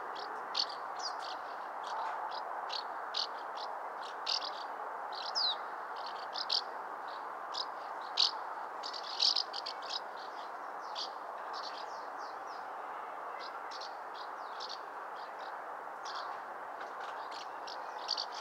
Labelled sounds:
Common House Martin (Delichon urbicum)
- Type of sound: flight call